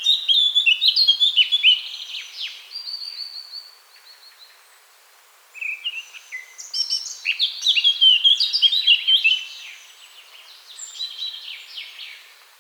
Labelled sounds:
Eurasian Blackcap (Sylvia atricapilla)
- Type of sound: song